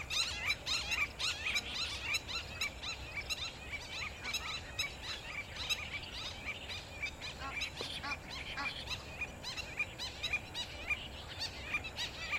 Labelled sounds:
White-tailed Lapwing (Vanellus leucurus)